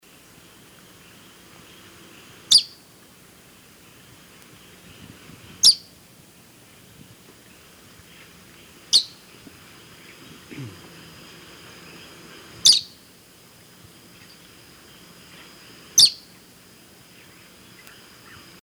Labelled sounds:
Social Flycatcher (Myiozetetes similis)
- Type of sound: call
- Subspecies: similis
- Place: Sucumbíos: 'La Selva Jungle Lodge', n bank Río Napo, Ecuador
- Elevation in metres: 230
- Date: 1992-09-10 15:41